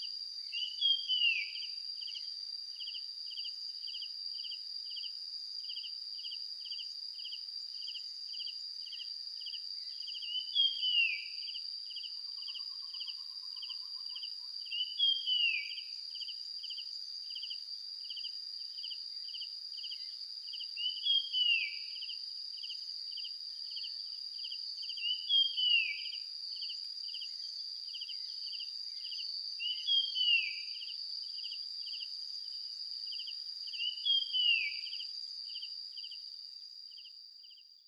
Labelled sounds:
Puff-throated Babbler (Pellorneum ruficeps)
- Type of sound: song